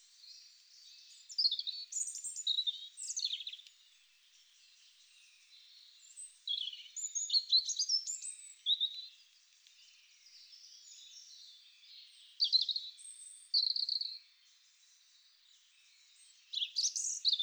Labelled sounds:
European Robin (Erithacus rubecula)